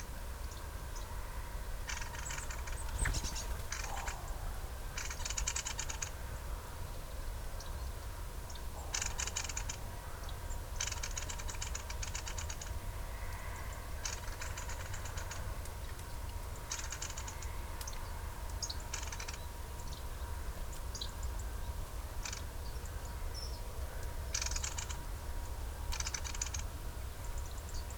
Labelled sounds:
Mistle Thrush (Turdus viscivorus)
- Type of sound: call